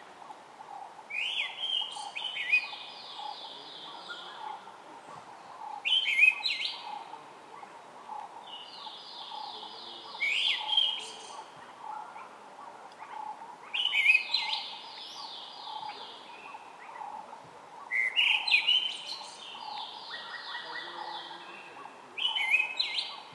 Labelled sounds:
Kurrichane Thrush (Turdus libonyana)
- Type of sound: song